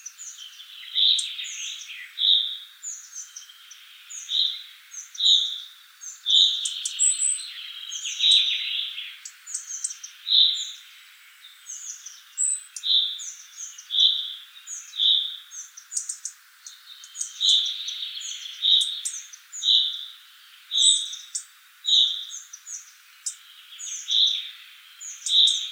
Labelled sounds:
Spotted Flycatcher (Muscicapa striata)